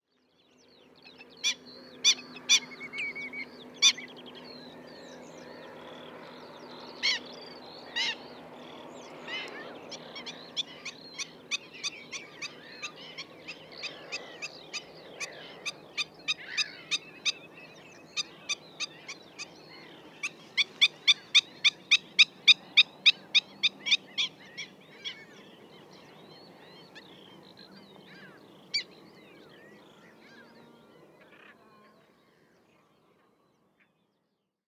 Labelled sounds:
Black-winged Stilt (Himantopus himantopus)
- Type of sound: alarm call
- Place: Daviaud - Lim011, France
- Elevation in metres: 0
- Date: 2023-04-19 08:13